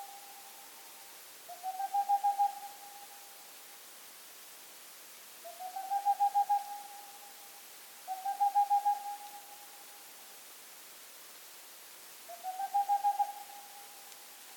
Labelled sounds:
Boreal Owl (Aegolius funereus)
- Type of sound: song